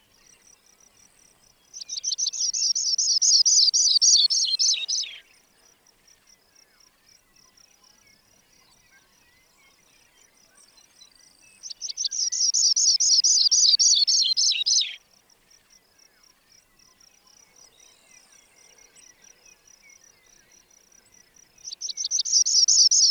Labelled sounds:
Sprague's Pipit (Anthus spragueii)
- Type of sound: song